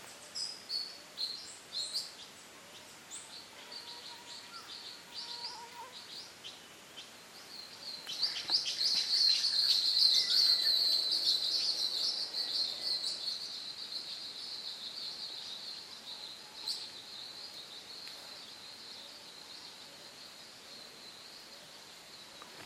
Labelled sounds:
Dusky-billed Parrotlet (Forpus modestus)
- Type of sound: song
- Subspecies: sclateri
- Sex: female, male
- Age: adult
- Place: Sinop, Cascalheiras - Mato Grosso, Brazil
- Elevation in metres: 340
- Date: 2023-02-18 11:10
- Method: in the hand